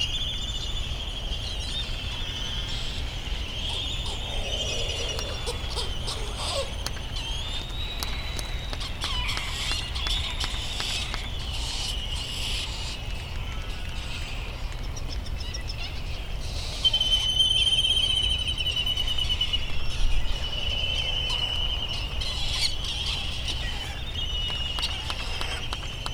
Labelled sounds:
Laysan Albatross (Phoebastria immutabilis)